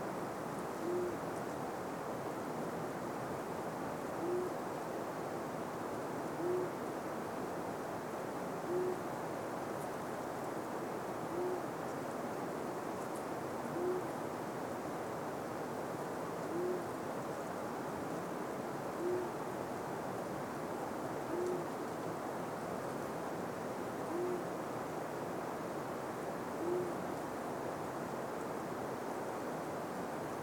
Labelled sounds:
Long-eared Owl (Asio otus)
- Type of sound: song